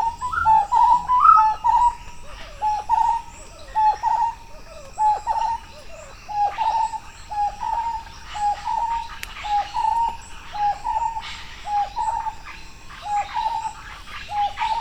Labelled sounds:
Starred Wood Quail (Odontophorus stellatus)
- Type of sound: song